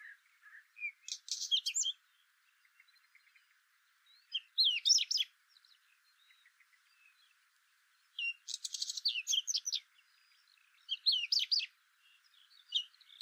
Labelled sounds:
Whinchat (Saxicola rubetra)
- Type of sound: song
- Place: Dahme-Spreewald (near Heidesee), Brandenburg, Germany
- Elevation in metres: 40
- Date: 2024-04-11 08:04